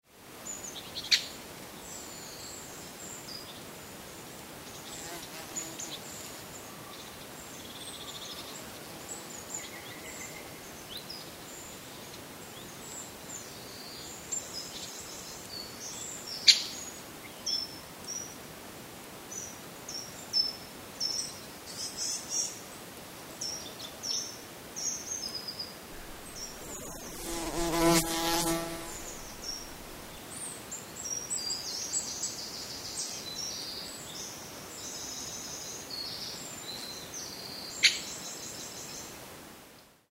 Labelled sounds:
Great Spotted Woodpecker (Dendrocopos major)
- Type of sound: call
- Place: Grote Bos, Meijendel, Wassenaar, ZH, Netherlands
- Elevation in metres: 4
- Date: 2011-07-20 07:30
- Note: Contact calls. In the forground buzzing Bumblebees feeding on Wood Sage. [52.127, 4.343]